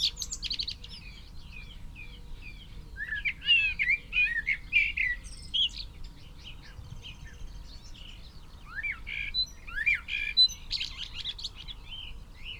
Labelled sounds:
Common Blackbird (Turdus merula)